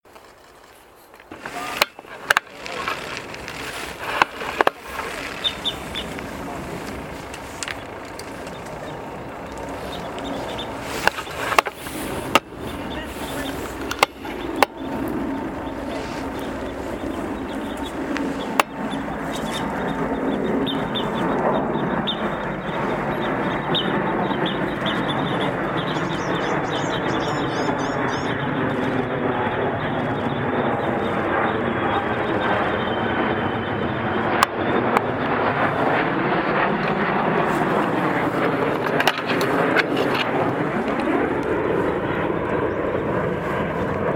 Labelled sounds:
Parrot Crossbill (Loxia pytyopsittacus)
- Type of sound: flight call
- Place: Breckland District (near Santon Downham), Norfolk, England, United Kingdom
- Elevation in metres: 10
- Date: 2017-12-01 12:30
- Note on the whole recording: Birds feeding in pines overhead then took flight. Approx 30 in total